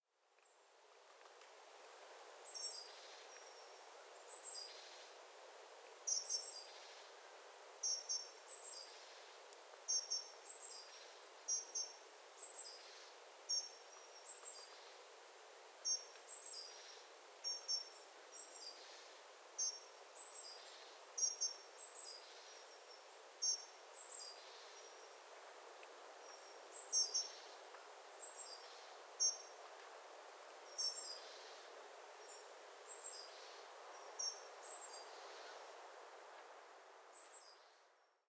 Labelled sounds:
Dunnock (Prunella modularis)
- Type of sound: alarm call
- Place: Baden-Württemberg (near Sachsenheim), Stuttgart, Baden-Württemberg, Germany
- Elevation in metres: 340
- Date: 2017-01-14 16:00
- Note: The faint calls of a second Dunnock can be heard in the background